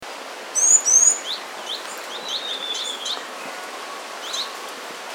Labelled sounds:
Red-billed Firefinch (Lagonosticta senegala)
- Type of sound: call
- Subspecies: ruberrima
- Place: Lilongwe, Central Region, Area 3, Malawi
- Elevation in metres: 1100
- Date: 2015-11-25 07:56